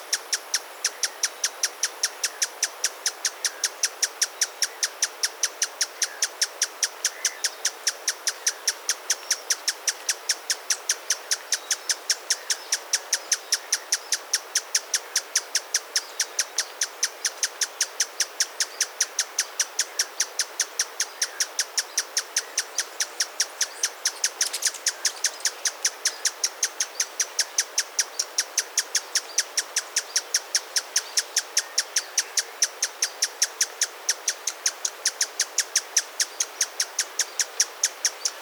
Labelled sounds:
Rufous-tailed Hummingbird (Amazilia tzacatl)
- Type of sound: song
- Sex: female
- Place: Mashpi Road, Pichincha, Ecuador
- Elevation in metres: 1400
- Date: 2017-09-24 14:30